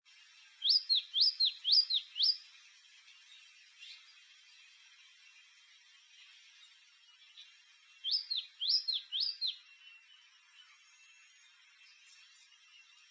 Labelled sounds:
Eastern Crowned Warbler (Phylloscopus coronatus)
- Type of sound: song
- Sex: male
- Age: adult
- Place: Century Park, Shanghai, Pudong, China
- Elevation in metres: 10
- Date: 2012-05-23 07:00